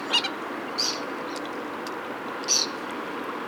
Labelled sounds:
Whiskered Tern (Chlidonias hybrida)
- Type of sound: call
- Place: Budai Township, Taiwan
- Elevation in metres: 0
- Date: 2020-11-04 11:30